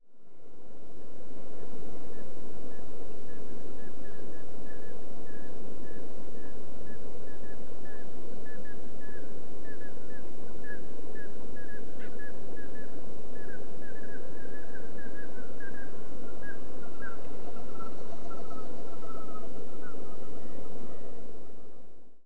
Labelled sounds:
Common Scoter (Melanitta nigra)
- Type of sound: nocturnal flight call
- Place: Landsort, Nynäshamn Municipality, Stockholms län, Sweden
- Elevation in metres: 10
- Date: 2022-04-18 00:30